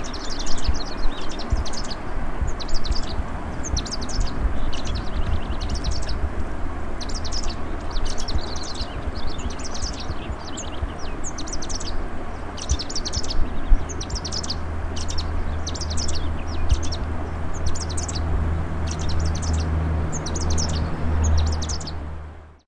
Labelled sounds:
Giant Conebill (Conirostrum binghami)
- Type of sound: song